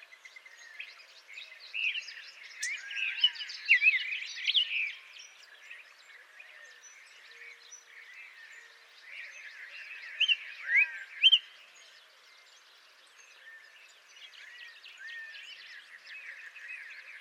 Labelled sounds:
Black-headed Grosbeak (Pheucticus melanocephalus)
- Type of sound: song